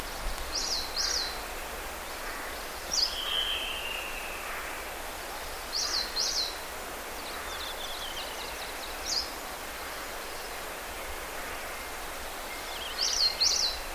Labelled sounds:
Hume's Leaf Warbler (Phylloscopus humei)
- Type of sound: call, song
- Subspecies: mandellii
- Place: Beishan National Forest Park, Haidong, Qinghai, China
- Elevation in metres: 3200
- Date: 2014-07-01 08:30